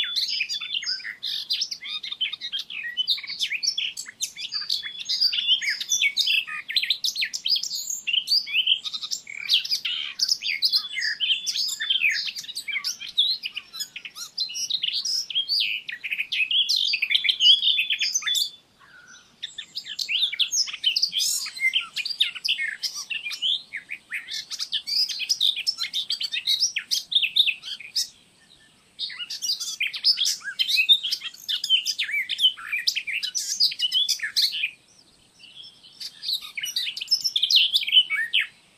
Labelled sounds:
Garden Warbler (Sylvia borin)
- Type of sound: song